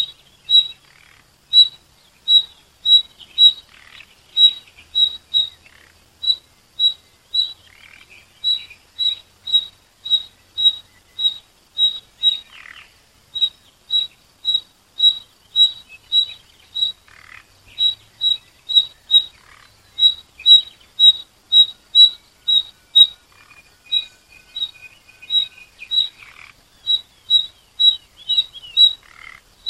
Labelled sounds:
Common Nightingale (Luscinia megarhynchos)
- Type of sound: call